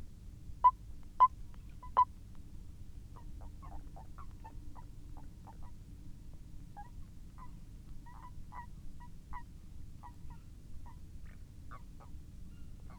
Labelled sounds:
Common Toad (Bufo bufo)
- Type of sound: advertisement call